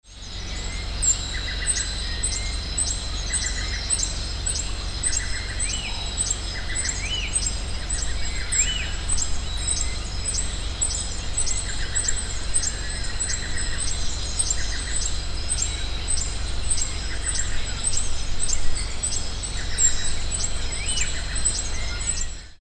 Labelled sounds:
White-crowned Cuckoo (Cacomantis leucolophus)
- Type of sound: song
- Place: Carrington Headwaters, Western Province, Papua New Guinea
- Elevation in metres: 950
- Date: 2008-02-18 6:15